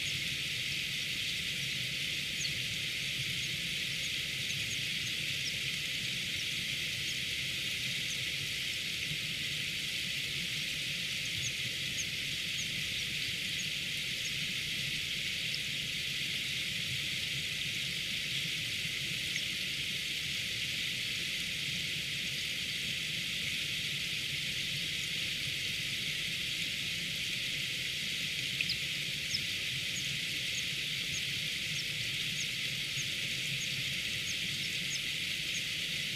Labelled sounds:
White-throated Dipper (Cinclus cinclus)